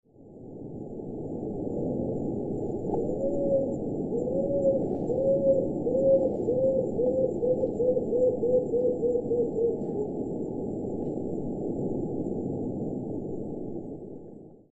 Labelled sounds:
Lilac-crowned Fruit Dove (Ptilinopus rarotongensis)
- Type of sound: song
- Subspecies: goodwini
- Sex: male
- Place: Coastal Rainforest, Lake Te Roto area, Atiu, Cook Islands, New Zealand
- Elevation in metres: 20
- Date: 2012-07-30 16:32
- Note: Bird singing in mid strata of Coastal Rainforest. Recording high-frequency filtered to clear out a host of crickets. Recording equipment: Telinga Pro 7 Stereo Dat Mic, Sound devices 702